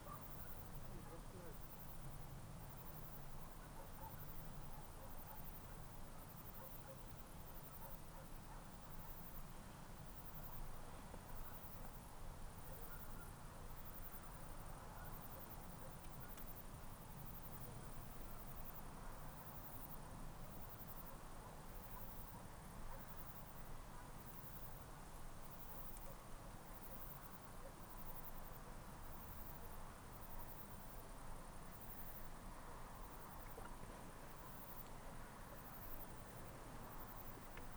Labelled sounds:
Platycleis intermedia
- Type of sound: calling song